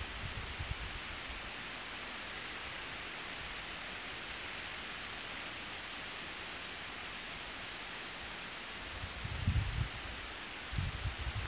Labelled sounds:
River Warbler (Locustella fluviatilis)
- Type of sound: song